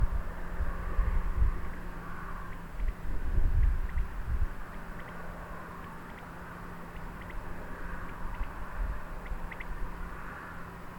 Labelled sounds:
Common Quail (Coturnix coturnix)
- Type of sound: flight call, nocturnal flight call
- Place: Mecklenburg-Vorpommern (near Greifswald), Mecklenburg-Vorpommern, Germany
- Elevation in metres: 0
- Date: 2019-08-04 04:00